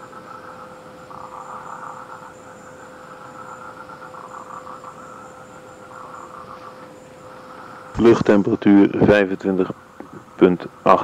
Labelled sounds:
Pepper Treefrog (Trachycephalus typhonius)